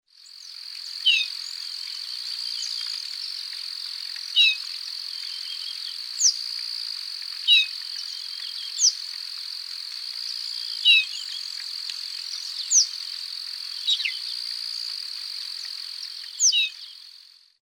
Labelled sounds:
Golden-rumped Euphonia (Chlorophonia cyanocephala)
- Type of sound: call
- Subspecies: pelzelni
- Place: Napo: 'Cabañas San Isidro', 1-2 km SW Cosanga, Ecuador
- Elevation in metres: 2050